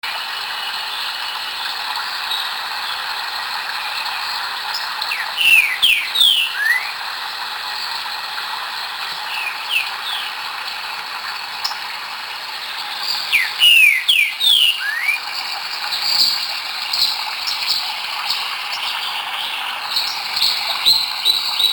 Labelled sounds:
Green-winged Saltator (Saltator similis)
- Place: APA Macaé de Cima - Nova Friburgo, Brazil
- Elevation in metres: 1050
- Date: 2009-11-15